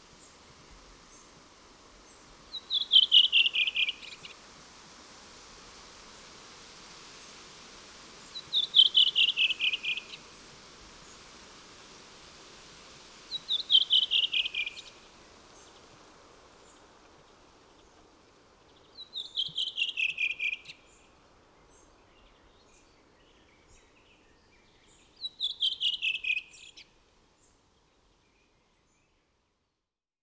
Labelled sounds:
Redwing (Turdus iliacus)
- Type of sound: song